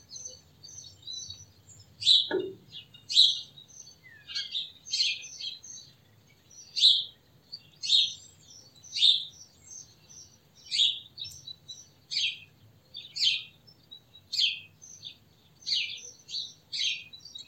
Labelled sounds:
House Sparrow (Passer domesticus)
- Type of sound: call